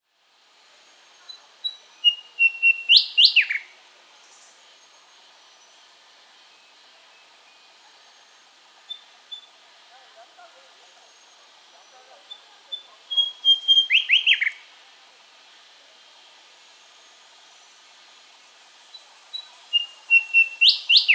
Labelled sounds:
Grey-bellied Tesia (Tesia cyaniventer)
- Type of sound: song
- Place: 圣堂山风景区(SenTongSan Senic Area), Laibin, Guangxi, China
- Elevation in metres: 1700
- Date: 2022-07-27 10:55
- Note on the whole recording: Zoom F1 +sgh6 recorded. Clear and tipical song from the cute, egg-like bird hidden under leaves and branches